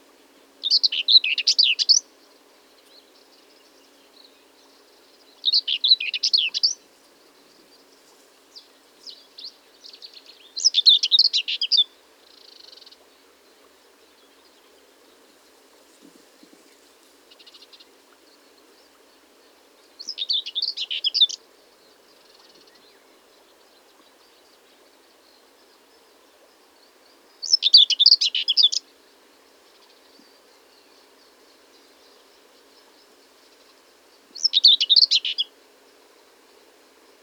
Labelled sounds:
Common Whitethroat (Curruca communis)
- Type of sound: song
- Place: Frossay, Loire-Atlantique, Pays de la Loire, France
- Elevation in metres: 0
- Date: 2017-06-04 08:25